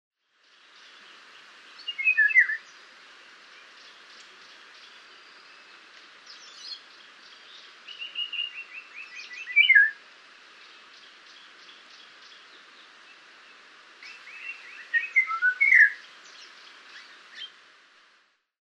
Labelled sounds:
African Golden Oriole (Oriolus auratus)
- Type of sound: song
- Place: Punda Maria area, Kruger National Park, Limpopo, South Africa
- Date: 2013-02-06 17:00